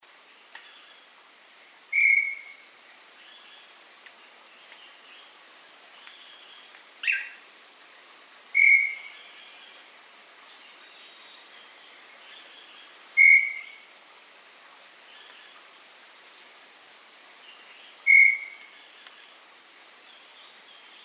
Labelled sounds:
Brown Tinamou (Crypturellus obsoletus)
- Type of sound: song
- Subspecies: obsoletus
- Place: Ubatuba, SP. Corcovado, Brazil
- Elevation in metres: 40
- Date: 1997-02-14 06:40